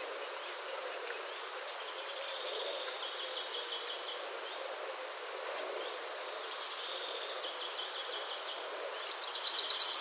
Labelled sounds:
Yellowhammer (Emberiza citrinella)
- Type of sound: song